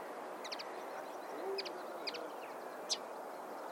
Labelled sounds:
Common Linnet (Linaria cannabina)
- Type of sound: flight call
- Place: Zwevegem, West-Vlaanderen, Vlaams Gewest, Belgium
- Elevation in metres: 60
- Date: 2015-04-09 10:00